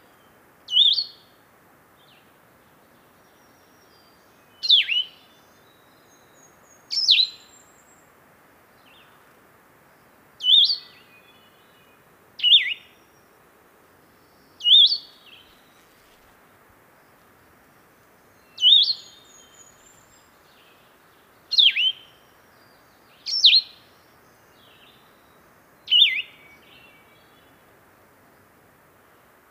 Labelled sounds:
Blue-headed Vireo (Vireo solitarius)
- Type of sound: song